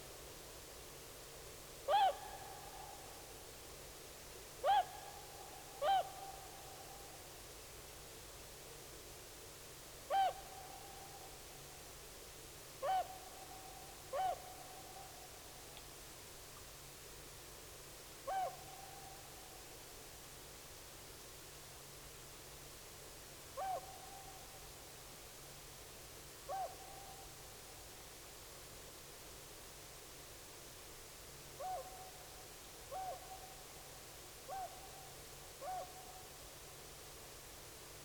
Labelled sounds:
Tundra Swan (Cygnus columbianus)
- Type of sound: flight call, nocturnal flight call
- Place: Tjele, Viborg Municipality, Central Denmark Region, Denmark
- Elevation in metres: 10
- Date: 2022-04-26 00:30
- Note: A wery late bird